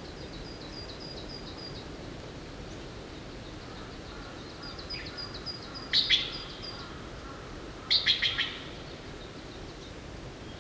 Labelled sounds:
Yellow-billed Blue Magpie (Urocissa flavirostris)
- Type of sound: call